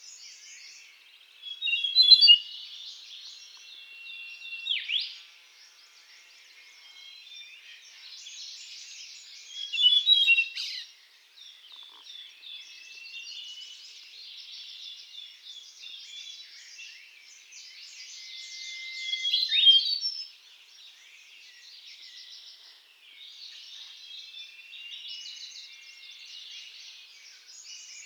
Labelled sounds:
White-tailed Robin (Myiomela leucura)
- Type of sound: song
- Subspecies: leucura
- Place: Hu Ping Shan NNR, Hunan province, China
- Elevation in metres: 1750
- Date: 2017-05-26 07:00